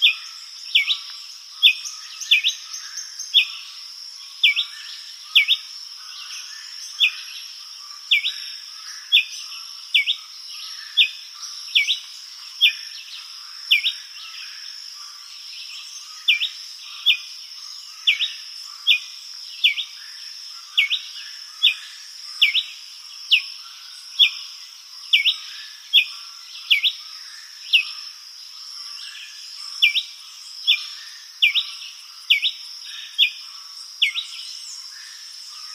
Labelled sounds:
Ruby-crowned Tanager (Tachyphonus coronatus)
- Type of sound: song